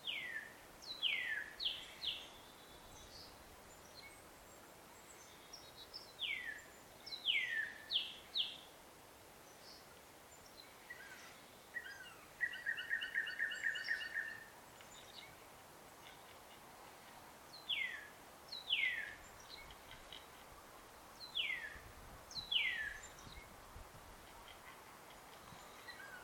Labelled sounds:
Northern Cardinal (Cardinalis cardinalis)
- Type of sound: song